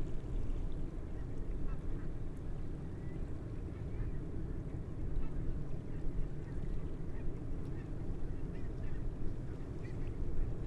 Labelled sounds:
Pink-footed Goose (Anser brachyrhynchus)